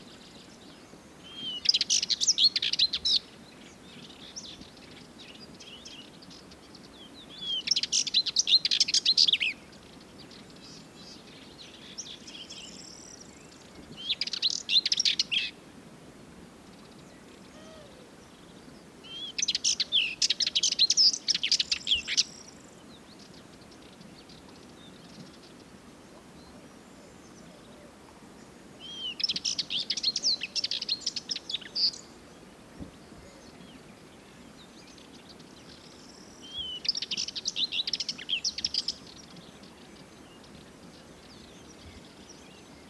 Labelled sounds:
Eastern Subalpine Warbler (Curruca cantillans)
- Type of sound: song